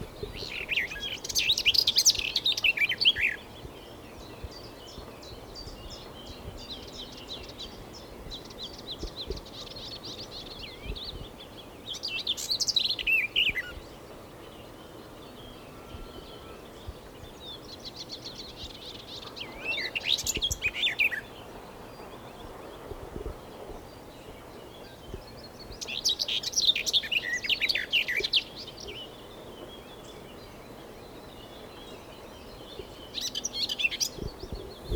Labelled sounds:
Garden Warbler (Sylvia borin)
- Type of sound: song
- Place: Arrondissement d'Abbeville (near Le Crotoy), Somme, Hauts-de-France, France
- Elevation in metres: 10
- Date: 2023-05-19 07:28
- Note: Normalized at -3 dB SNR(ISO/ITU) of -38.53 dB